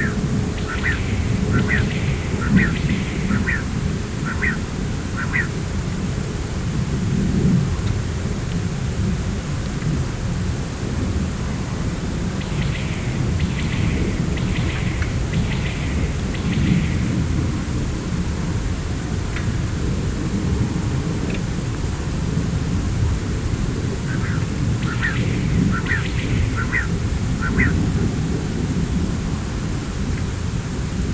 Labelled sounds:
Common Quail (Coturnix coturnix)
- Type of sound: song